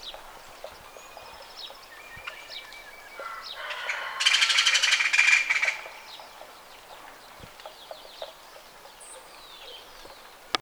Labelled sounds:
Great-tailed Grackle (Quiscalus mexicanus)
- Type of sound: call